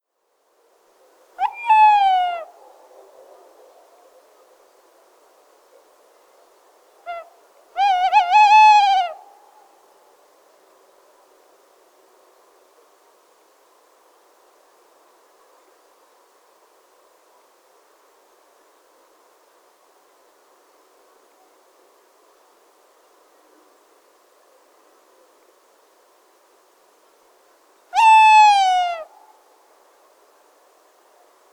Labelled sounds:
Tawny Owl (Strix aluco)
- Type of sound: song
- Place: Deurningen, Oldenzaal, Overijssel, Netherlands
- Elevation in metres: 30
- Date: 2016-01-01 23:00